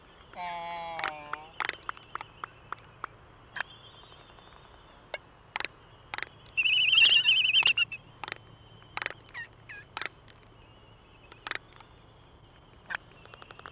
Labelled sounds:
Laysan Albatross (Phoebastria immutabilis)
- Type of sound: call, song
- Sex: female, male
- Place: Sand Island, Midway Atoll, United States
- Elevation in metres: 10
- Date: 1997-12-22 06:00
- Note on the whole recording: Four laysans dancing ... parabolic ... unfiltered ... overmodulated in parts